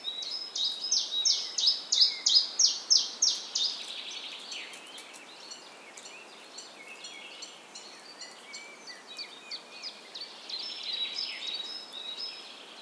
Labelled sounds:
Common Chiffchaff (Phylloscopus collybita)
- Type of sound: song